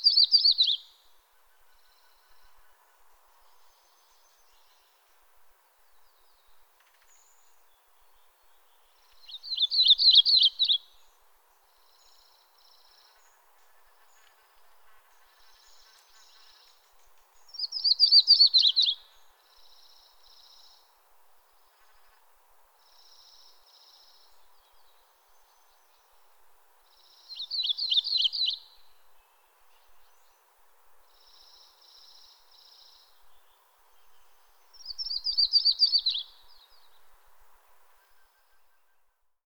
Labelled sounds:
Audubon's Warbler (Setophaga auduboni)
- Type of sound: song